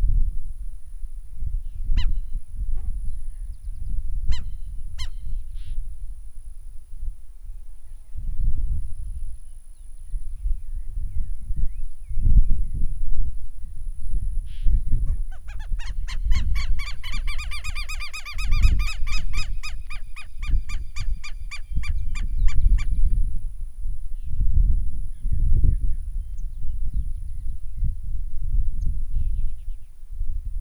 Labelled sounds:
Southern Lapwing (Vanellus chilensis)
- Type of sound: call